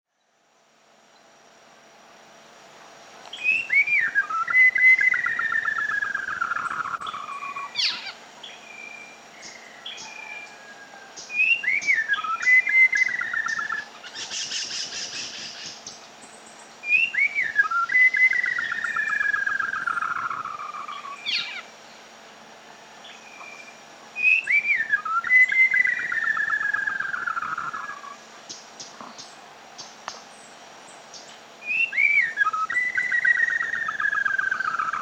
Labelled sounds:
White-browed Shama (Copsychus luzoniensis)
- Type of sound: song
- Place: Angat, Luzon, Philippines